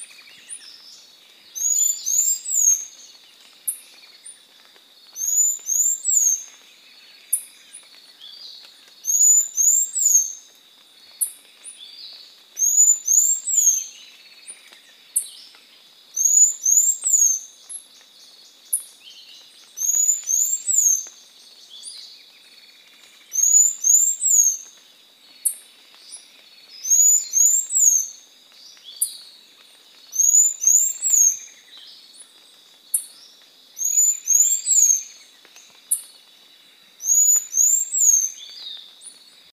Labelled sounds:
Half-collared Sparrow (Arremon semitorquatus)